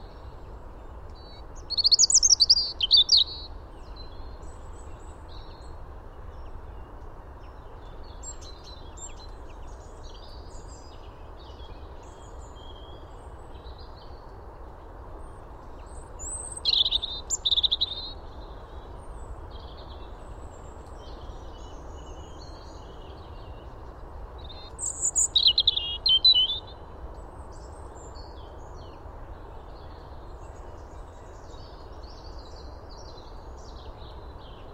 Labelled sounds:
European Robin (Erithacus rubecula)
- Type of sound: song
- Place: Valle du gesvres entre pont de forges et Pont de la Verriere, La Chapelle-sur-Erdre, Loire-Atlantique, Pays de la Loire, France
- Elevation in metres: 10
- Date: 2016-01-10 10:00